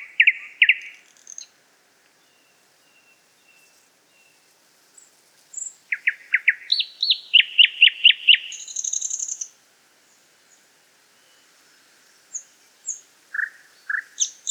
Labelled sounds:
Thrush Nightingale (Luscinia luscinia)
- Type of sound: song